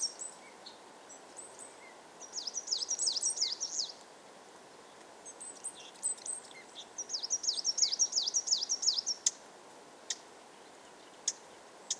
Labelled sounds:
Coal Tit (Periparus ater)